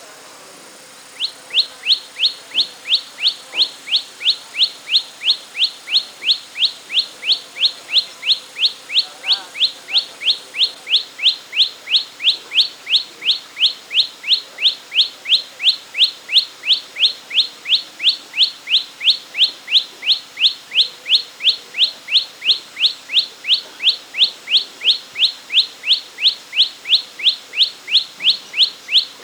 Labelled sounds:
Little Spiderhunter (Arachnothera longirostra)
- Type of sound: song
- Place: The Gap (near Fraser's Hill), Selangor, Malaysia
- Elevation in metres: 850
- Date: 1988-04-04 17:30
- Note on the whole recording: One high up in pine tree in garden, recorded from the first floor of The Gap Resthouse